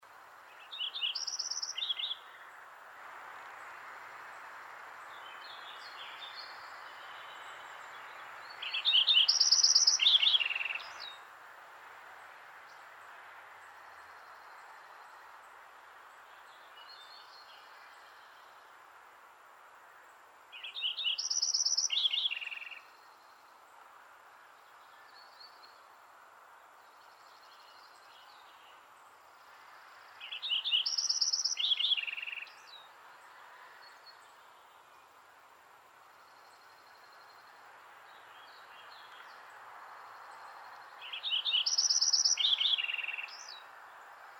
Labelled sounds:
Lincoln's Sparrow (Melospiza lincolnii)
- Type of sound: song
- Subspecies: lincolnii
- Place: Crane Flat, Yosemite National Park, Mariposa, California, United States
- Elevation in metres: 1800
- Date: 1995-07-03